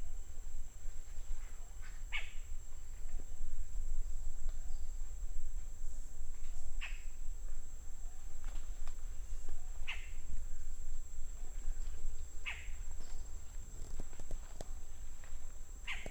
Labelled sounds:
Black-tipped Cotinga (Carpodectes hopkei)
- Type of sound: call